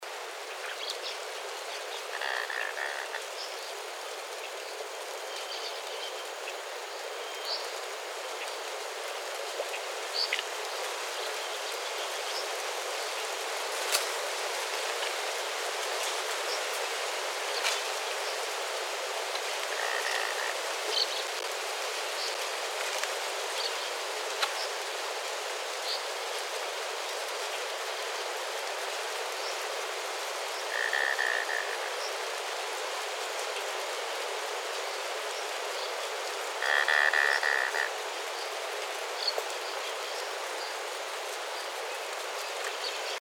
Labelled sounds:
Anhinga (Anhinga anhinga)
- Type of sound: call
- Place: Cristalino Jungle Lodge, MT, Brazil
- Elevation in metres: 240
- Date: 2007-08-12 10:36